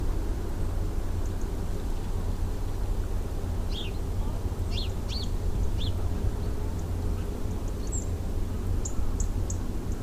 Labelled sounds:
House Sparrow (Passer domesticus)
- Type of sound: call
- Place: Strandcamping Groede, camping in Zeeland direct aan zee (near Groede), Sluis, Zeeland, Netherlands
- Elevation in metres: 0
- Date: 2020-10-19 12:40